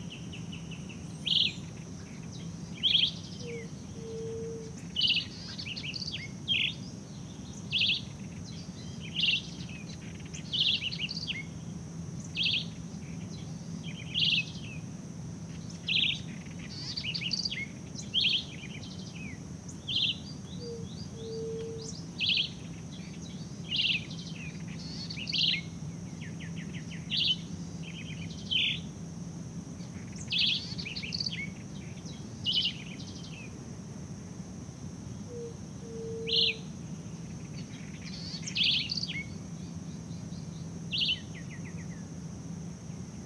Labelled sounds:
Chivi Vireo (Vireo chivi)
- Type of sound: song